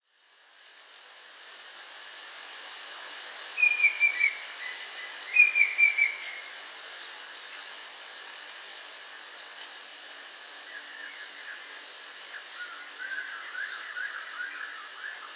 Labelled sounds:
Banded Bay Cuckoo (Cacomantis sonneratii)
- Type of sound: song
- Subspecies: sonneratii
- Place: Singapore Kranji Marshes, Singapore
- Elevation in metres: 0
- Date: 2024-02-25 11:30